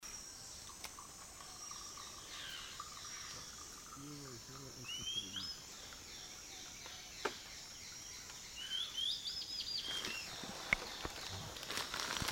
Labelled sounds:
Bicolored Antbird (Gymnopithys bicolor)
- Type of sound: call, song
- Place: Gracias a Dios, Honduras
- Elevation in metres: 150
- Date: 2016-03-21 07:00